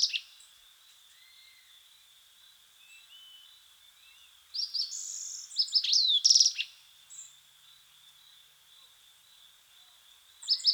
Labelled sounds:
Yellow-eyed Junco (Junco phaeonotus)